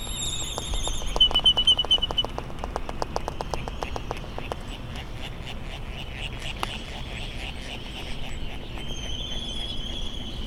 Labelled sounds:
Laysan Albatross (Phoebastria immutabilis)